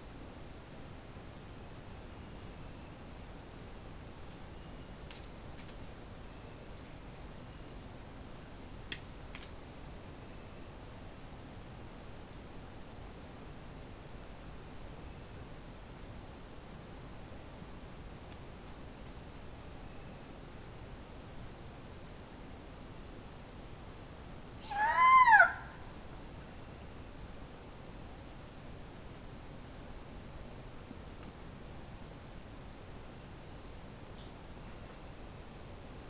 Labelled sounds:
Black-banded Owl (Strix huhula)
- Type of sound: call